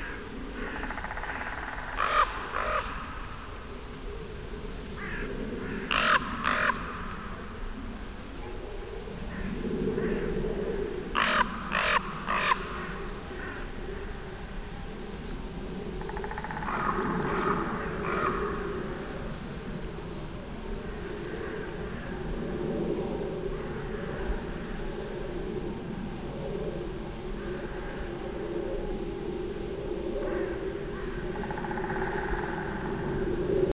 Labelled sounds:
Northern Raven (Corvus corax)
- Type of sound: call